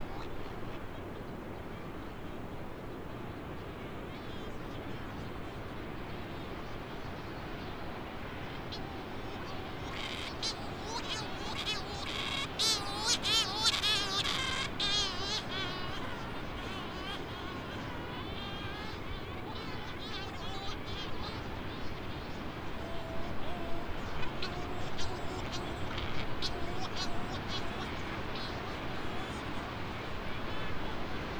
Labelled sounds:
Cory's Shearwater (Calonectris borealis)
- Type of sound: nocturnal flight call, song
- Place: Fajã da Serreta, Angra do Heroísmo, Azores, Portugal
- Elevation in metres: 50
- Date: 2022-04-30 20:31